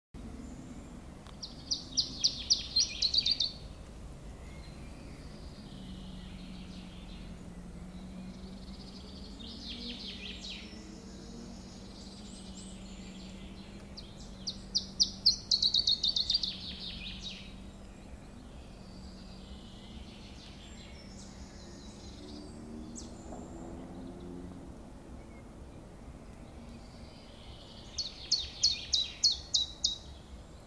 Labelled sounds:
Iberian Chiffchaff (Phylloscopus ibericus)
- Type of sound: song, Mix song (ibericus/collybita)
- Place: Dirinon (near Brest), Finistère, Bretagne, France
- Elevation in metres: 110
- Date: 2023-05-14 17:30